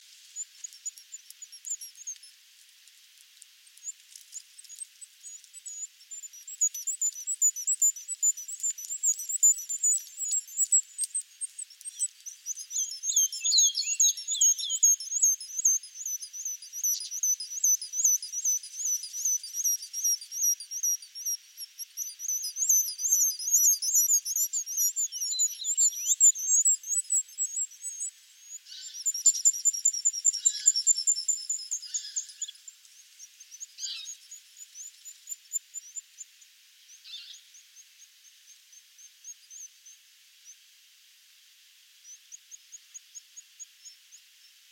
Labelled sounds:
Black Guillemot (Cepphus grylle)
- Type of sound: call, song
- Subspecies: mandtii
- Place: Bykaia, Longyearbyen, Svalbard, Norway
- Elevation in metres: 15
- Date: 2018-05-30 05:30
- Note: Zoom F4 - Telinga Pro-x PIP. Birds sitting in colony near the harbour of Longyearbyen in industrial area